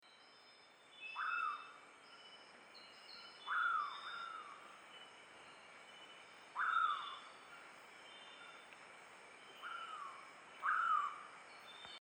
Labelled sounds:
Ocellated Poorwill (Nyctiphrynus ocellatus)
- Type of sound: song
- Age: adult
- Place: Finca Villa Stefany, Vereda Lobitos, Colombia
- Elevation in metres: 280
- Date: 2021-03-06 19:00
- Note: En nivel medio y alto hasta el dosel en bosque tropical húmedo. Al menos dos individuos vocalizando espontáneamente